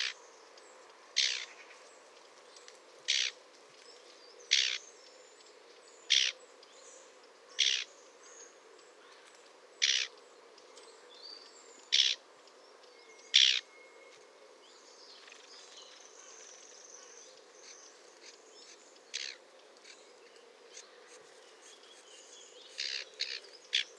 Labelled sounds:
Eurasian Reed Warbler (Acrocephalus scirpaceus)